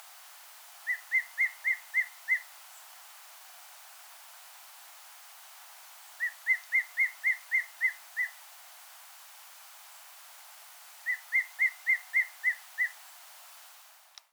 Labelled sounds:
Smoky Bush Tyrant (Myiotheretes fumigatus)
- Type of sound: call
- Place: Cresta San Lorenzo, Amazonas, Peru
- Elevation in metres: 3100
- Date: 2023-03-08 09:00